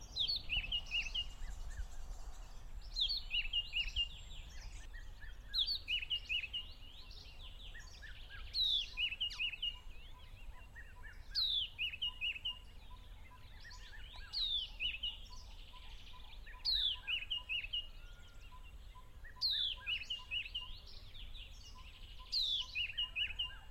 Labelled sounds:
White-browed Scrub Robin (Cercotrichas leucophrys)
- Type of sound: song
- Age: adult
- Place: Wild Fig Farm, Wild Fig Country Estate, South Africa
- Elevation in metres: 900
- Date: 2018-12-25 08:00